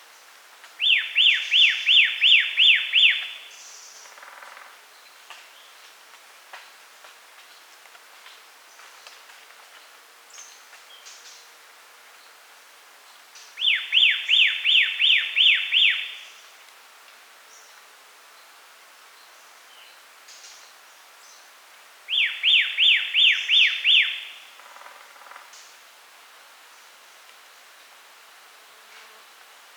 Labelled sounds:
Himalayan Cutia (Cutia nipalensis)
- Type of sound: song